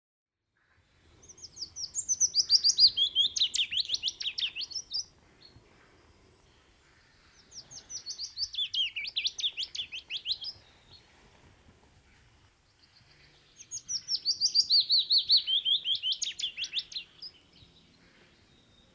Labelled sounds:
Willow Warbler (Phylloscopus trochilus)
- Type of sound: song
- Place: Helgøya, Ringsaker, Hedmark, Norway
- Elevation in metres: 280
- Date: 2017-05-17 16:32